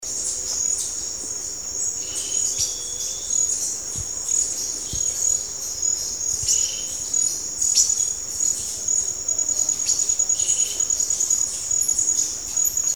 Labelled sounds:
Fulvous-vented Euphonia (Euphonia fulvicrissa)
- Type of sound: call
- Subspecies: purpurascens
- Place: Esmeraldas: Reserva Canandé 560 m, Ecuador
- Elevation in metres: 560
- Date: 2021-11-18 13:35